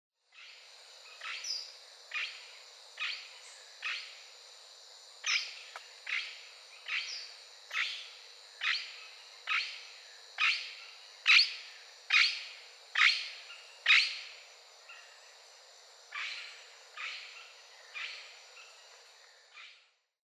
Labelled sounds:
Blue-headed Parrot (Pionus menstruus)
- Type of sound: flight call
- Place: Parauapebas, Parauapebas, Pará, Brazil
- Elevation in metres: 700
- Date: 2015-07-17 18:09